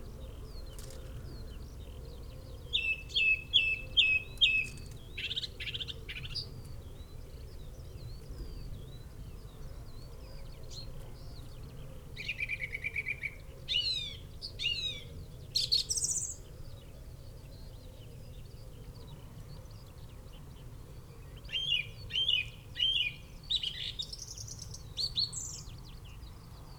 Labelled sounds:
Song Thrush (Turdus philomelos)
- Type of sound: song